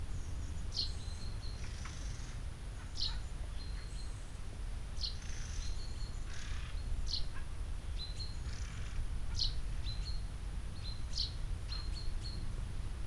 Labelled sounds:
Mistle Thrush (Turdus viscivorus)
- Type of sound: alarm call
- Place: Vezzano, Provincia di Trento, Trentino-Alto Adige, Italy
- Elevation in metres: 1600
- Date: 2018-06-15 13:50